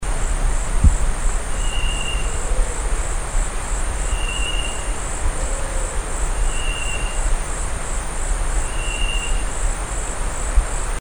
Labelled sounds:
White-capped Monarch (Monarcha richardsii)
- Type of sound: song
- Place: Ranongga, Western Province, Solomon Islands
- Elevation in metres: 150
- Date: 2006-12-16 06:50
- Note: Not seen. Tape ref. Edirol 16_0650